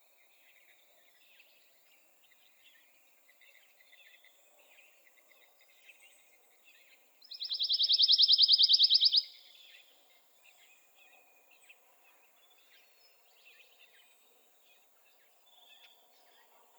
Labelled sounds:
Pine Warbler (Setophaga pinus)
- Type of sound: song